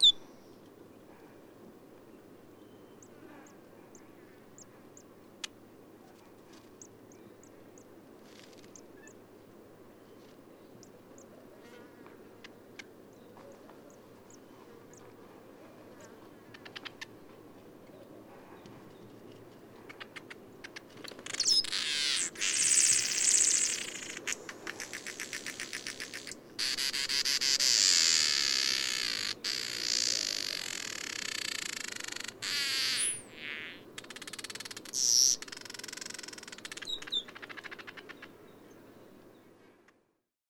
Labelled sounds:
Southern Masked Weaver (Ploceus velatus)
- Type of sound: song